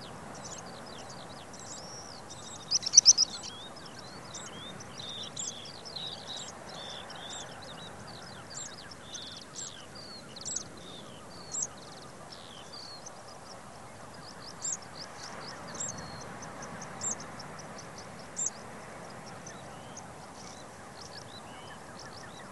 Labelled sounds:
Meadow Pipit (Anthus pratensis)
- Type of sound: begging call